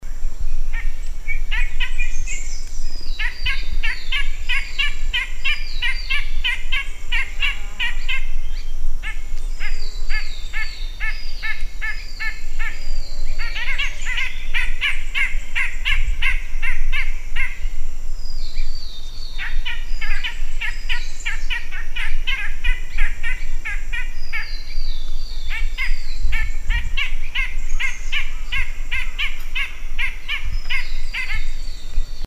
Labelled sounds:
White-throated Bulbul (Alophoixus flaveolus)
- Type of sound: call
- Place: Digboi Oilfields, Assam, India
- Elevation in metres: 240
- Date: 2011-04-09 09:30